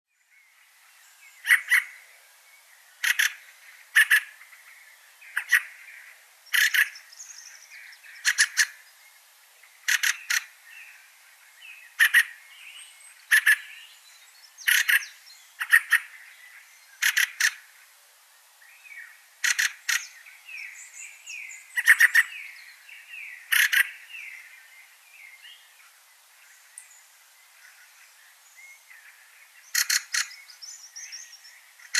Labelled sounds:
Fieldfare (Turdus pilaris)
- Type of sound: song
- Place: Kose vald, Harjumaa, Estonia
- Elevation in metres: 80
- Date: 2017-04-15 05:22
- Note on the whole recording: Recorded from webcam Greater spotted eagle (Konnakotkas), Kose vald, Harju, Estonia